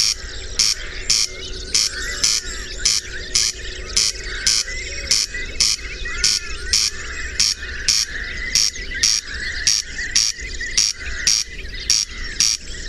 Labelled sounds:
Corn Crake (Crex crex)
- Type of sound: song